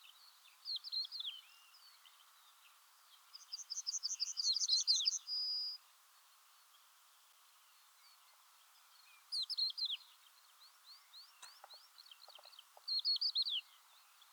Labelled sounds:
Crested Lark (Galerida cristata)
- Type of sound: call
- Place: Gmina Jerzmanowa (near Glogow), Głogów County, Lower Silesian Voivodeship, Poland
- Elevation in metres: 140
- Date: 2021-06-05 19:50
- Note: sandpit